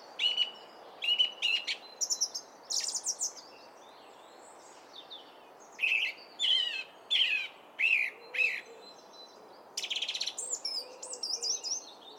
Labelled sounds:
Song Thrush (Turdus philomelos)
- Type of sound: song